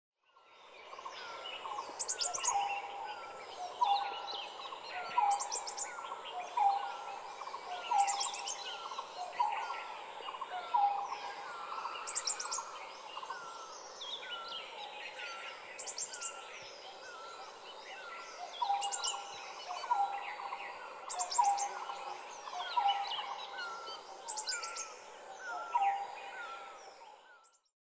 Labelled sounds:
Lineated Barbet (Psilopogon lineatus)